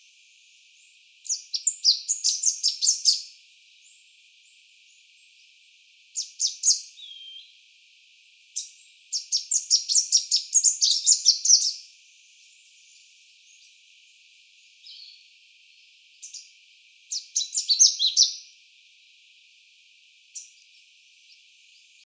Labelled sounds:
Chestnut-capped Warbler (Basileuterus delattrii)
- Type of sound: song